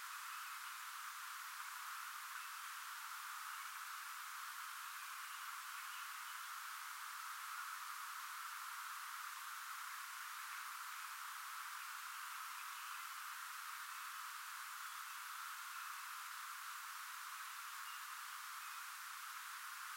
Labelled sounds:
Eurasian Blackcap (Sylvia atricapilla)
- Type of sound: song